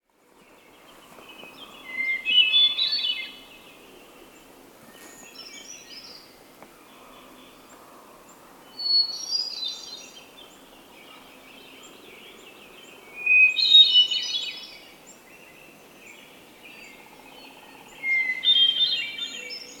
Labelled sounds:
Hermit Thrush (Catharus guttatus)
- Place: Dromore Trail South Loop, Canada
- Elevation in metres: 20
- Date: 2021-04-30 06:34